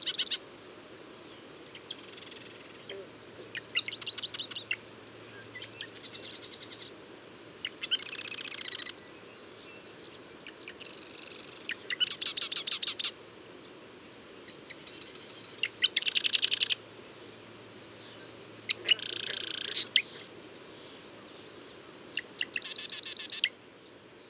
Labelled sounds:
Marsh Wren (Cistothorus palustris)
- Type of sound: song